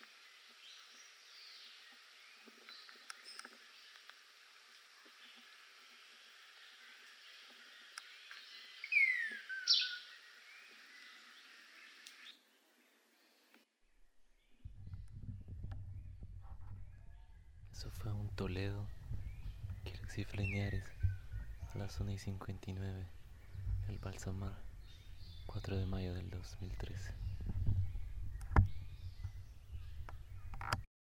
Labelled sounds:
Long-tailed Manakin (Chiroxiphia linearis)